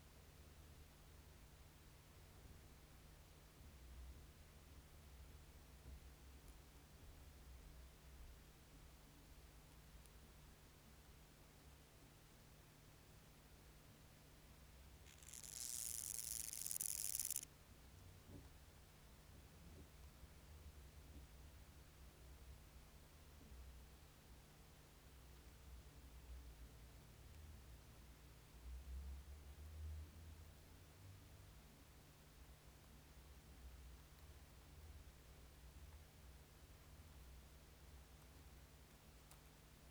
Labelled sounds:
Gravel Grasshopper (Chorthippus pullus)
- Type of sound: calling song